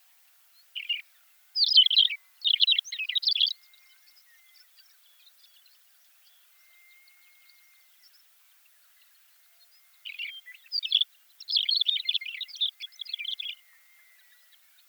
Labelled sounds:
Thick-billed Longspur (Rhynchophanes mccownii)